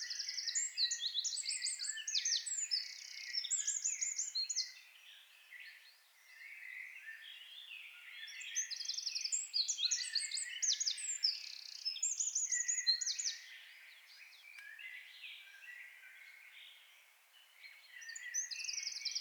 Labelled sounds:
Eurasian Wren (Troglodytes troglodytes)
- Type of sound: song